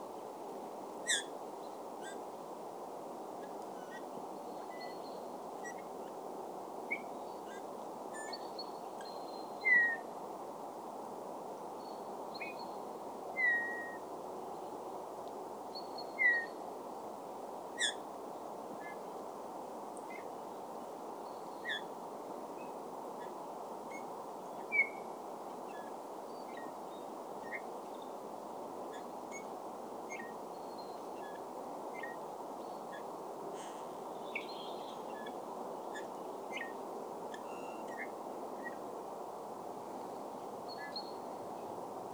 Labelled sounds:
Eurasian Bullfinch (Pyrrhula pyrrhula)
- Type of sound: song
- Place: Kåddis, Umeå, Västerbottens län, Sweden
- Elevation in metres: 60
- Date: 2017-04-09 17:00